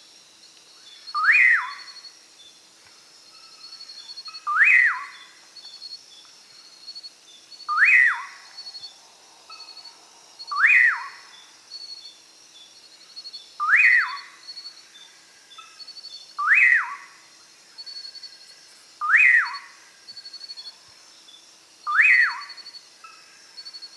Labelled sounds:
Pauraque (Nyctidromus albicollis)
- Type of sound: song